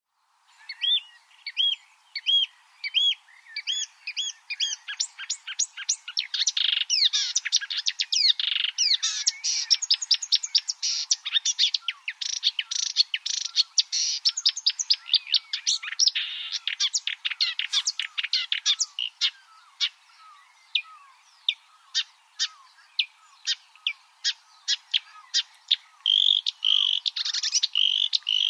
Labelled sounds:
Marsh Warbler (Acrocephalus palustris)
- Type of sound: song
- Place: Buytenpark west, Zoetermeer, ZH, Netherlands
- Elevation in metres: -4
- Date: 2013-06-25 04:30